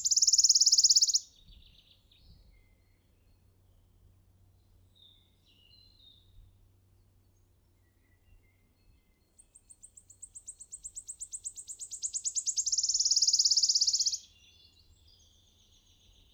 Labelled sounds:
Wood Warbler (Phylloscopus sibilatrix)
- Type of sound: song